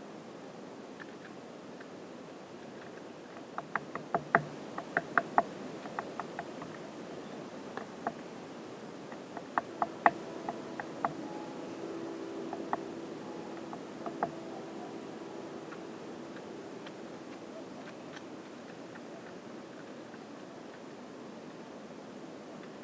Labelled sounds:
Great Spotted Woodpecker (Dendrocopos major)